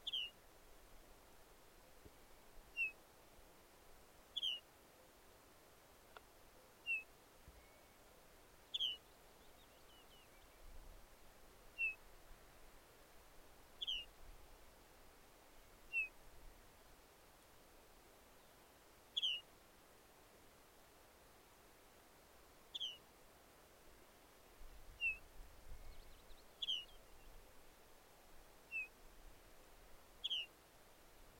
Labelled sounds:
Lapland Longspur (Calcarius lapponicus)
- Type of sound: alarm call